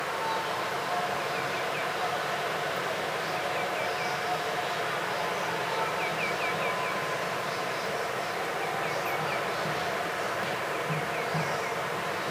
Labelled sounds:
Common Greenshank (Tringa nebularia)
- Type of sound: nocturnal flight call
- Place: Montpellier, Hérault, Occitanie, France
- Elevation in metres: 40
- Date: 2023-03-30 21:00